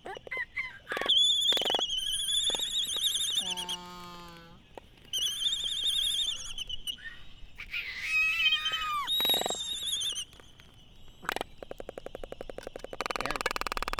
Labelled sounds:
Laysan Albatross (Phoebastria immutabilis)
- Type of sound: call